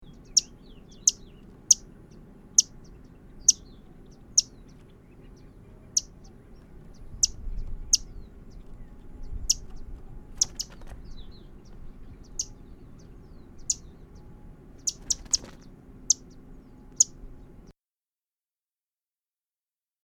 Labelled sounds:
Worm-eating Warbler (Helmitheros vermivorum)
- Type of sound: call
- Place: Minatitlan, refineria de SAnta Alejandrina, Veracruz, Mexico
- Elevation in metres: 30
- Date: 2009-04-05 10:40
- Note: from studio